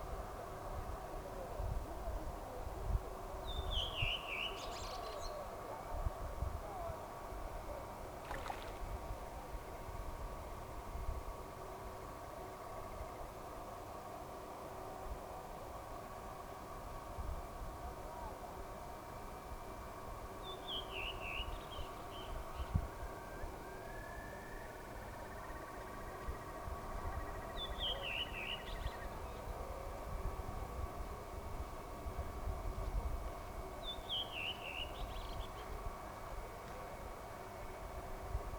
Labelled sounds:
Redwing (Turdus iliacus)
- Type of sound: song